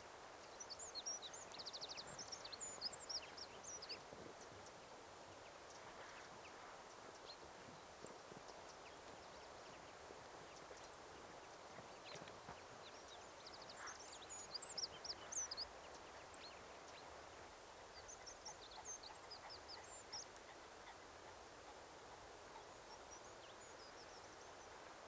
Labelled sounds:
Eurasian Wren (Troglodytes troglodytes)
- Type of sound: song